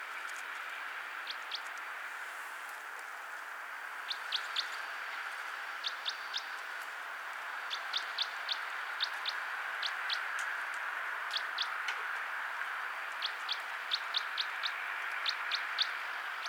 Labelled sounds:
Red Crossbill (Loxia curvirostra)
- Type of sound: call